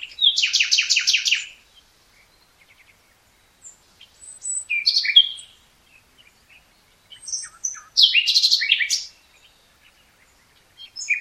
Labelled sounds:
Common Nightingale (Luscinia megarhynchos)
- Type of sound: song